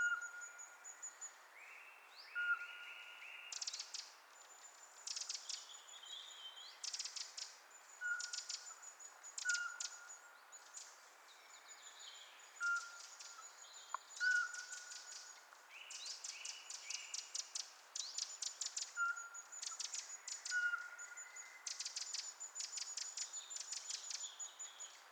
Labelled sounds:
Eurasian Pygmy Owl (Glaucidium passerinum)